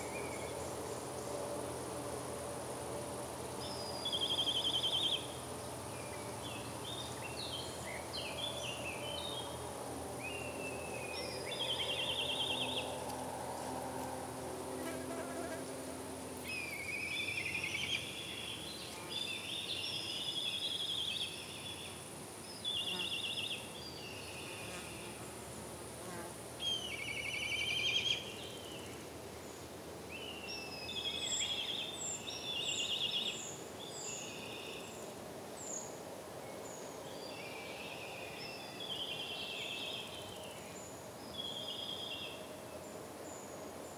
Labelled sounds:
Black Kite (Milvus migrans)
- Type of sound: call